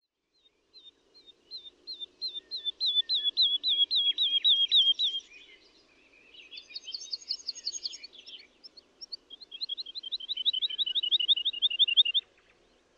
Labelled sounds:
Woodlark (Lullula arborea)
- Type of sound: song
- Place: Gmina Białowieża (near Białowieża), hajnowski, podlaskie, Poland
- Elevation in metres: 150
- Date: 2018-05-11 06:00